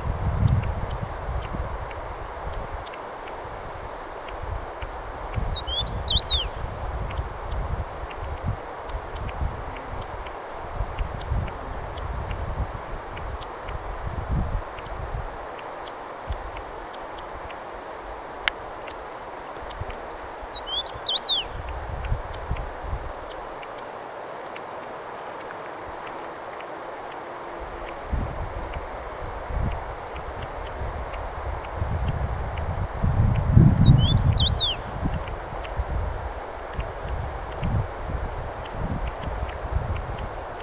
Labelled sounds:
Common Rosefinch (Carpodacus erythrinus)
- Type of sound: song